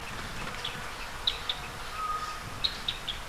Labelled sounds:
Solitary Tinamou (Tinamus solitarius)
- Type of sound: song
- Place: Intervales National Park, Sao Paulo, Brazil
- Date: 2004-08-06 10:45
- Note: ID certainty 90%. (Archiv. tape 332 side A track 22 seq. A)